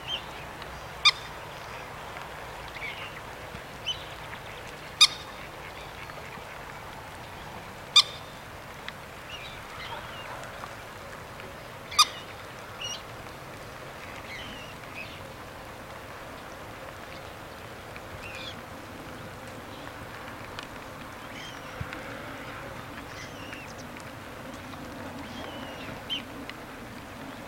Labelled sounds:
Common Moorhen (Gallinula chloropus)
- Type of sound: begging call